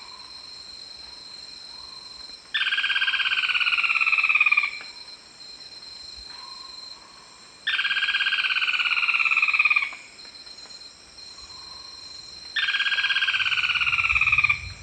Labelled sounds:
Olive-backed Foliage-gleaner (Automolus infuscatus)
- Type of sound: song